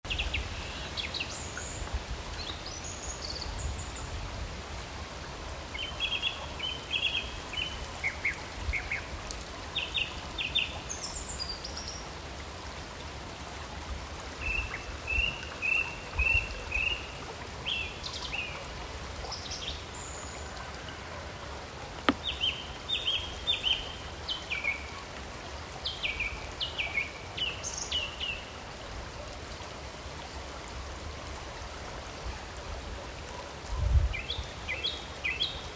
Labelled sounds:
Song Thrush (Turdus philomelos)
- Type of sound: song
- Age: adult
- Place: Bozalan, Bozüyük, Bilecik, Turkey
- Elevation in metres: 800
- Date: 2022-05-02 17:00
- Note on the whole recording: Dense bushes and small trees around the small stream. A light rainy day